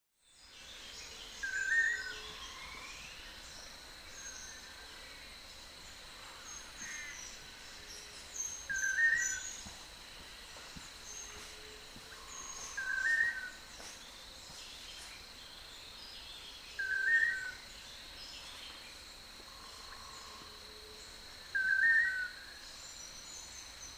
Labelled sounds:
Long-tailed Manakin (Chiroxiphia linearis)
- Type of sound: song
- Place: RNP Los Tarrales, Suchitepéquez, Guatemala
- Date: 2024-02-11 07:00